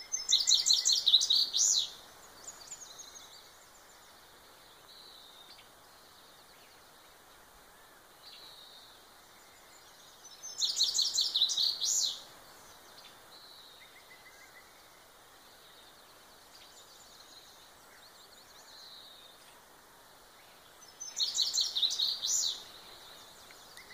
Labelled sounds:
Indigo Bunting (Passerina cyanea)
- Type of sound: song